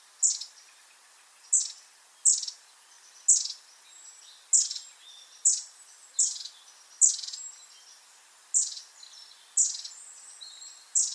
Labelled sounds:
Long-tailed Tit (Aegithalos caudatus)
- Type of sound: call